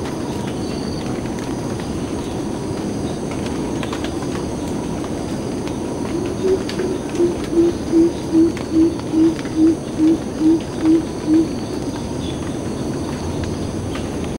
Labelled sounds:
Greater Coucal (Centropus sinensis)
- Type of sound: call